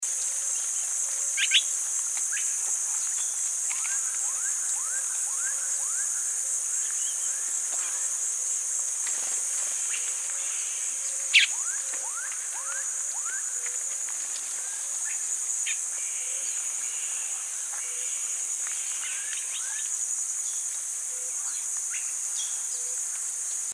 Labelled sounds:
Black-billed Seed Finch (Sporophila atrirostris)
- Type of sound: call
- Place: Rioja, San Martin, Peru
- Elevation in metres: 800
- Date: 2013-06-27 01:30